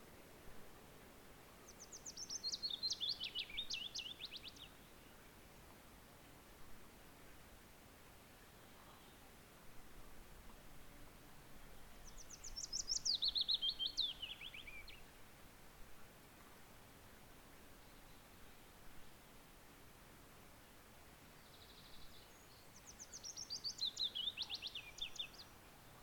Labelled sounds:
Willow Warbler (Phylloscopus trochilus)
- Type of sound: song